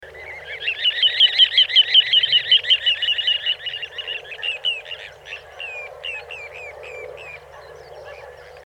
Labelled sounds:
Little Ringed Plover (Charadrius dubius)
- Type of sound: call, song
- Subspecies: curonicus
- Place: Jaulnes, Seine-et-Marne, Île-de-France, France
- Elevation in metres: 50
- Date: 2016-03-24 16:30
- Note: On the ground, singing together, then few calls